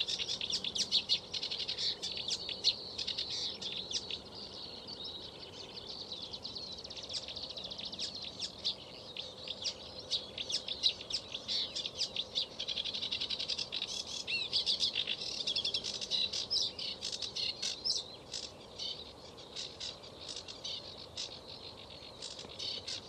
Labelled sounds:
Sedge Warbler (Acrocephalus schoenobaenus)
- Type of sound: song